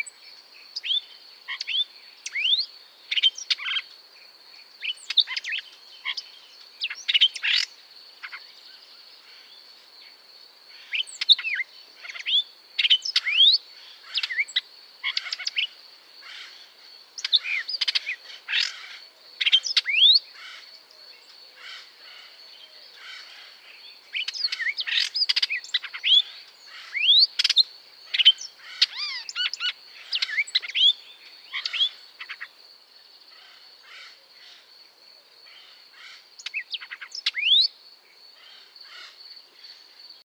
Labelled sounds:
Hooded Oriole (Icterus cucullatus)
- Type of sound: dawn song